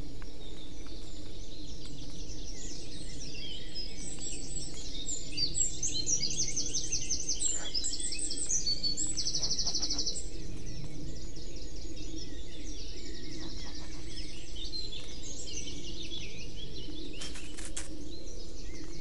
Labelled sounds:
Common Cuckoo (Cuculus canorus)
- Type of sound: call